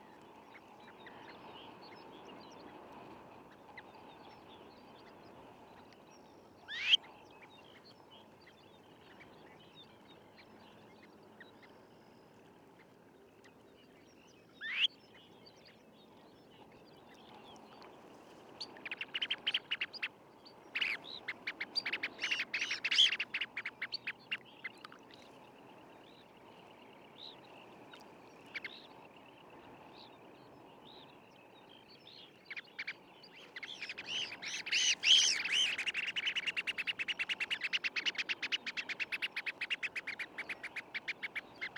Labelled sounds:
Red Phalarope (Phalaropus fulicarius)